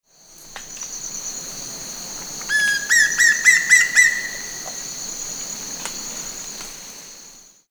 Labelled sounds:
Ringed Woodpecker (Celeus torquatus)
- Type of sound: canto
- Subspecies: tinnunculus
- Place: PARNA Pau Brasil, Porto Seguro-BA, Bahia, Brazil
- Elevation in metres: 100
- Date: 2017-07-01 08:25
- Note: remarks:2 indivíduos visualizados (Casal); habitat:Mata Atlântica - baixada; recorder:Sony PCM-M10; microphone:Sennheiser ME-066; volume setting:6.; weather:Ensolarado